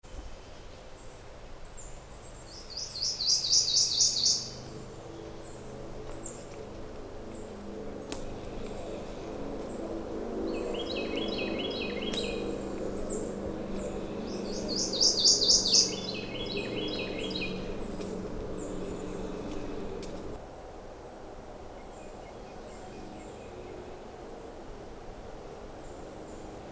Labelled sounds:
Prothonotary Warbler (Protonotaria citrea)
- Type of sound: song
- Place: Cove Lake State Park, Caryville, Tenessee, United States
- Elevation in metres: 800
- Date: 2011-06-01